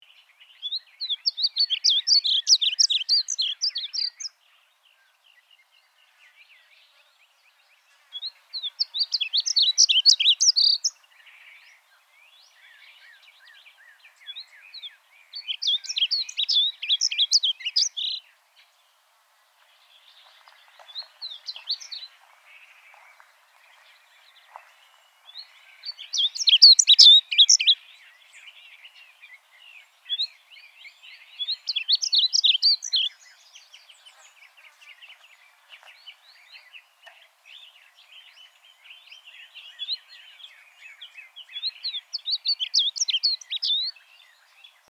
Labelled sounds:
Painted Bunting (Passerina ciris)
- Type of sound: song
- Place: Rio Grande Village, Big Bend National Park, Brewster Co., Texas, United States
- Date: 2009-05-18 13:45